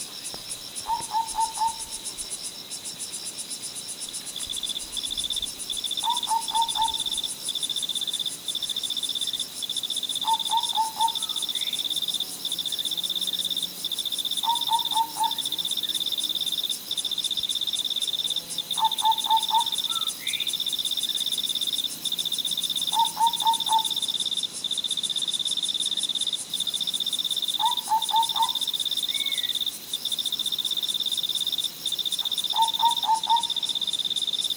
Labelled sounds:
Taiwan Scimitar Babbler (Pomatorhinus musicus)
- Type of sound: call, song
- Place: Taiwan, Pingtung County, Taiwan Province
- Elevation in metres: 400
- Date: 2019-07-16 07:36